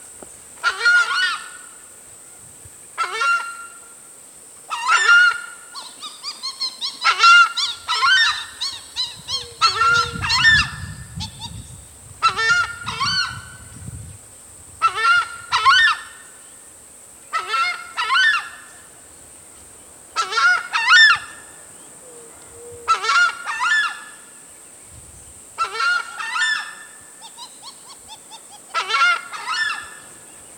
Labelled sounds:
Southern Screamer (Chauna torquata)
- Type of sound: call
- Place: Filadelfia, Boquerón, Paraguay
- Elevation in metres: 150
- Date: 2014-09-20 07:30